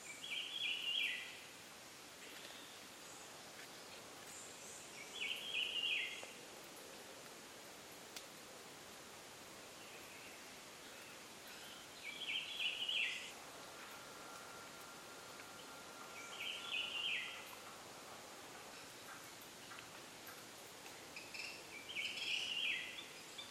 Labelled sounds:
Rufous-browed Peppershrike (Cyclarhis gujanensis)
- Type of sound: song